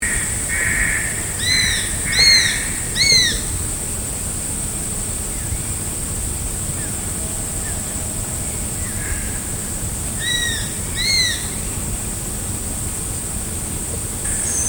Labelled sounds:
Besra (Accipiter virgatus)
- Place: Mt Merapi, Java, Indonesia
- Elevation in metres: 950
- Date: 1995-11-13 5:20
- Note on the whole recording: two birds in forest plantation, also calling in flight